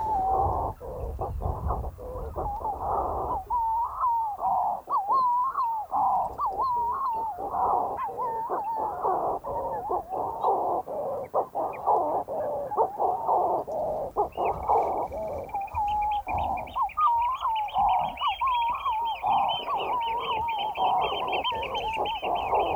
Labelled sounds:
Manx Shearwater (Puffinus puffinus)
- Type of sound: Nest burrow calls